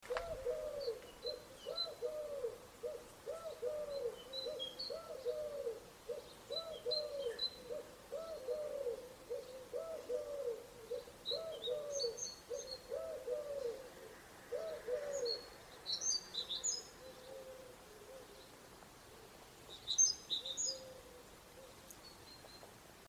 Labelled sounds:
Eurasian Collared Dove (Streptopelia decaocto)
- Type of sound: song
- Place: Heiligenberg (Heidelberg), Karlsruhe, Baden-Württemberg, Germany
- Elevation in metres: 440
- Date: 2019-07-08 05:09